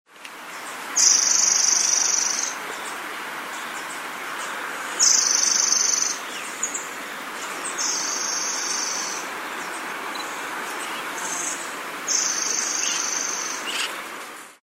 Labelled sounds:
White-sided Flowerpiercer (Diglossa albilatera)
- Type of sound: song
- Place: Salento, Quindío, Colombia
- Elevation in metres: 2000
- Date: 2019-02-03 13:00